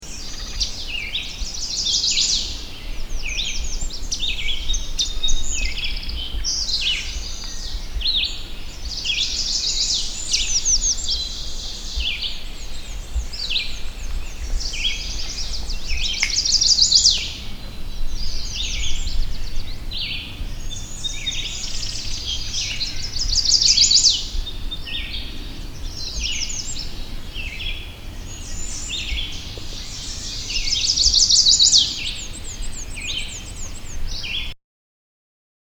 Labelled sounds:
Chestnut-sided Warbler (Setophaga pensylvanica)
- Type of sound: song
- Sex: male
- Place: Westwoods 2 Rd., Sharon, Litchfield County, Connecticut, United States
- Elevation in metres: 360
- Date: 2015-05-16 13:00
- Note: Recording made at a small fresh-water swamp. Bird was 6m away in low vegetation (Alnus sp) between open water and dirt road. In addition to species listed, birds with smaller parts are Agelaius phoeniceus (Red-winged Blackbird), Mniotilta varia (Black-and-white Warbler), Melozpiza melodia (Song Sparrow). Enjoy